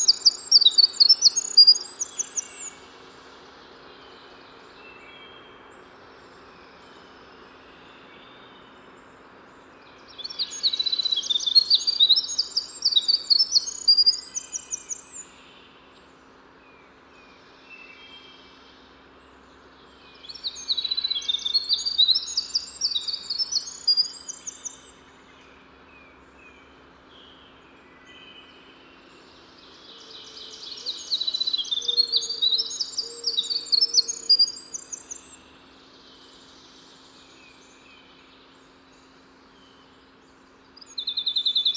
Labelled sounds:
Winter Wren (Troglodytes hiemalis)
- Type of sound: song